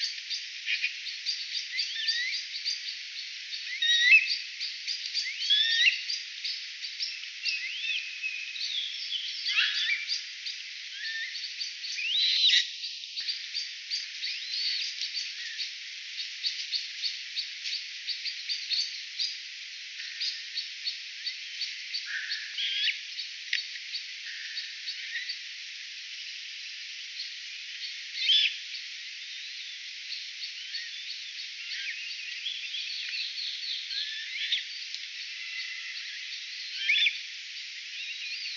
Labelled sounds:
Eurasian Coot (Fulica atra)
- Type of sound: call